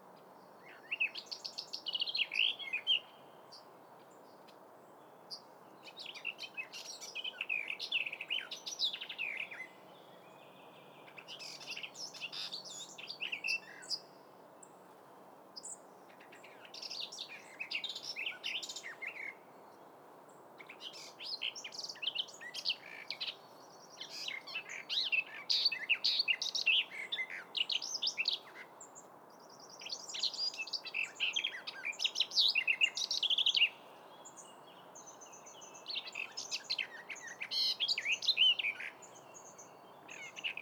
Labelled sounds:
Garden Warbler (Sylvia borin)
- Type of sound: song